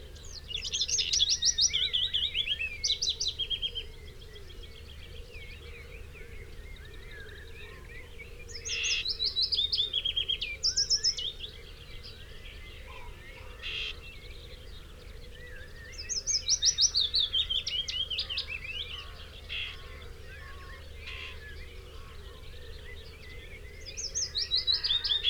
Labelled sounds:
Willow Warbler (Phylloscopus trochilus)
- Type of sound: song